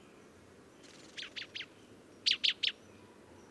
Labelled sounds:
Palmchat (Dulus dominicus)
- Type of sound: call
- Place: Rabo de Gato, Independencia, Dominican Republic
- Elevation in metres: 400
- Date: 2016-03-19 11:00